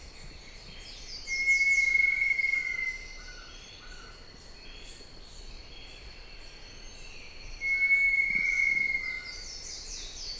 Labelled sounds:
Little Tinamou (Crypturellus soui)
- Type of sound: song
- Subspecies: albigularis
- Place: Iguaí, Bahia, Brazil
- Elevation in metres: 950
- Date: 2023-10-19 05:12